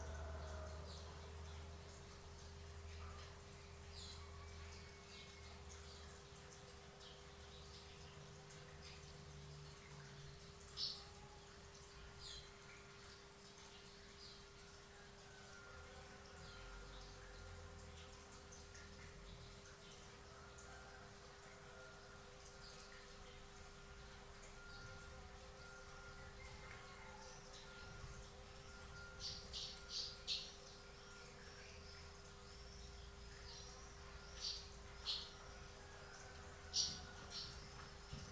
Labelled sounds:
Eurasian Crag Martin (Ptyonoprogne rupestris)